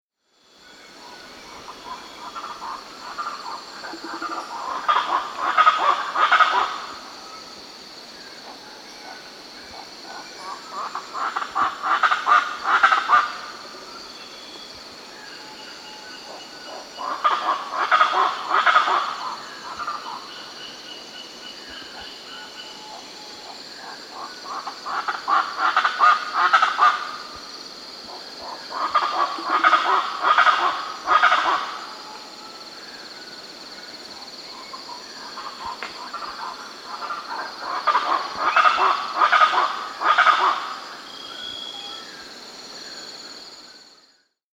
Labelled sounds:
Speckled Chachalaca (Ortalis guttata)
- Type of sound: song
- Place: Allpahuayo - Mishana Reserve, Loreto, Peru
- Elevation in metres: 120
- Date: 2010-07-22 9:00